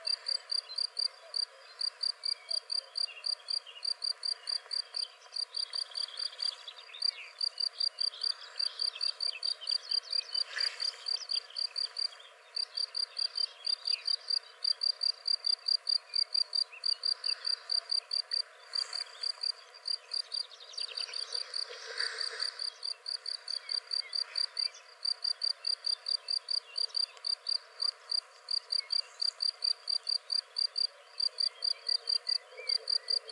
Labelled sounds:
Field Cricket (Gryllus campestris)
- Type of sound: song